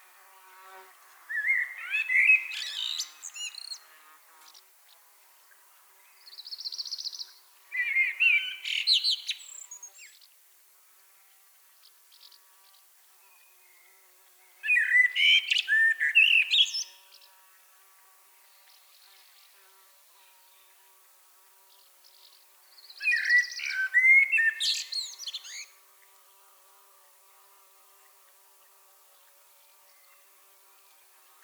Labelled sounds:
Common Blackbird (Turdus merula)
- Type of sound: song